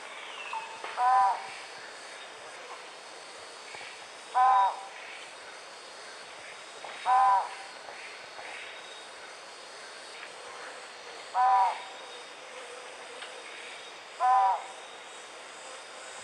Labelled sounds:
Broad-billed Motmot (Electron platyrhynchum)